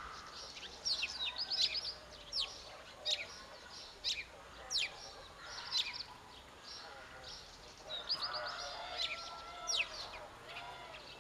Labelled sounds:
Eurasian Tree Sparrow (Passer montanus)